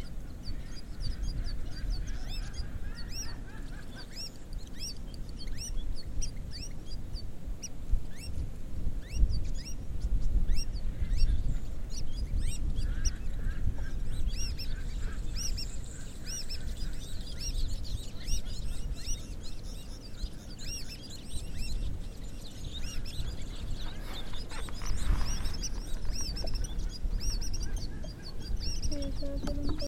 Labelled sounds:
Rock Pratincole (Glareola nuchalis)